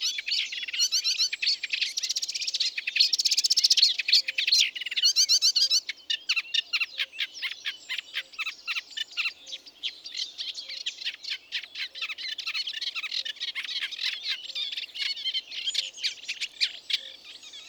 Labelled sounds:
Eurasian Reed Warbler (Acrocephalus scirpaceus)
- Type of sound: song